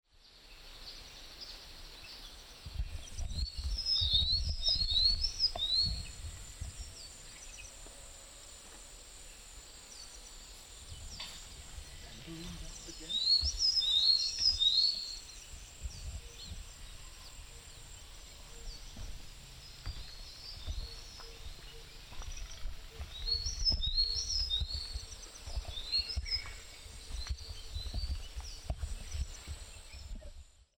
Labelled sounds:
Yellow-throated Woodland Warbler (Phylloscopus ruficapilla)
- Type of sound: song
- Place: Amani Mountain Reserve, Tanga, Tanzania
- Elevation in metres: 1500
- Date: 2011-11-06 10:13
- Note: Two adults present. Habitat: edge of secondary forest